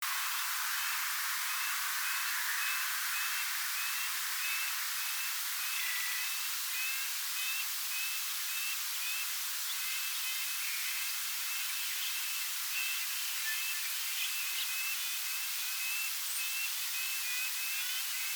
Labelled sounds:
Red-breasted Nuthatch (Sitta canadensis)
- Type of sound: call
- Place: Camp Polk Meadow Preserve, Sisters, Deschutes County, Oregon, United States
- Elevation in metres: 900
- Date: 2020-02-29 09:35